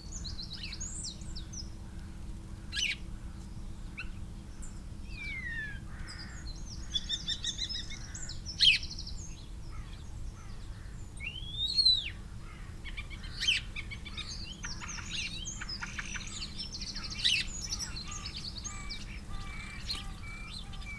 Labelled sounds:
Common Starling (Sturnus vulgaris)